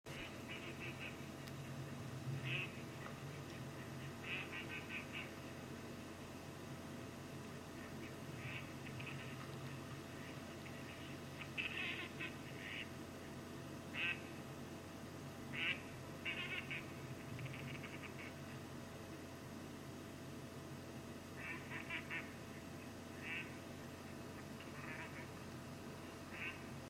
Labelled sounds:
Mallard (Anas platyrhynchos)
- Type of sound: nocturnal flight call
- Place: Arrondissement de Langon (near Mongauzy), Gironde, Nouvelle-Aquitaine, France
- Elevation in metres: 40
- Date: 2023-04-03 01:30